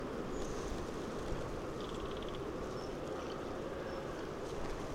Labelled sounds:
Belted Kingfisher (Megaceryle alcyon)
- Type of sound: call
- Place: Oakmount, County Cork, Ireland
- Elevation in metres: 10
- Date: 2020-12-02 10:30
- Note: brief call of vagrant bird in west Cork, at small coastal creek